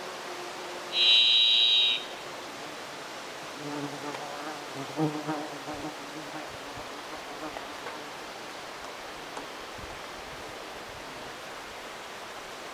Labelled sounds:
Varied Thrush (Ixoreus naevius)
- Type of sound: song